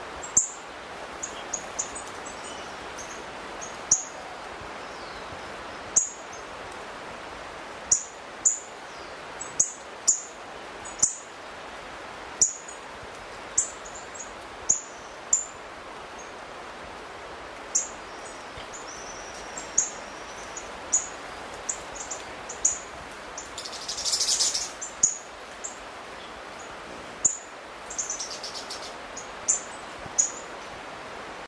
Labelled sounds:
Three-banded Warbler (Basileuterus trifasciatus)
- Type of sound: call